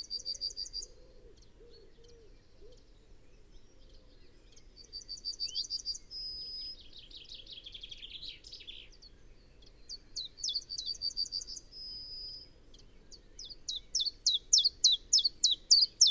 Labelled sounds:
Common Chiffchaff (Phylloscopus collybita)
- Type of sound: call